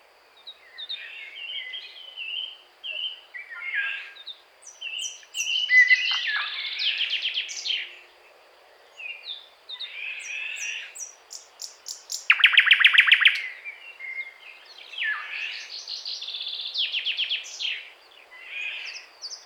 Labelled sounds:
Thrush Nightingale (Luscinia luscinia)
- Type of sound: song